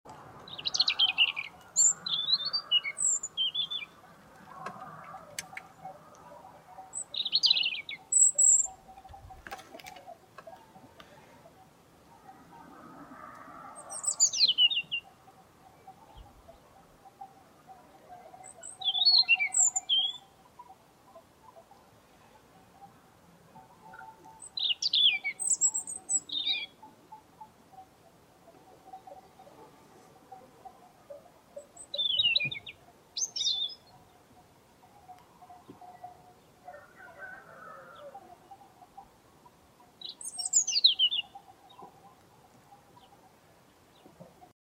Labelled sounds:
European Robin (Erithacus rubecula)
- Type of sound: song
- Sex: male
- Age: adult
- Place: Yahyalı, Kayseri, Turkey
- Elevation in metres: 1500
- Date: 2023-03-01 15:30
- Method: in the hand